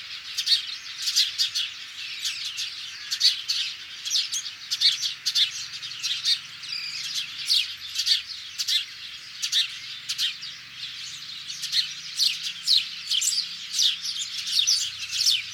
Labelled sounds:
Spanish Sparrow (Passer hispaniolensis)
- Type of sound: call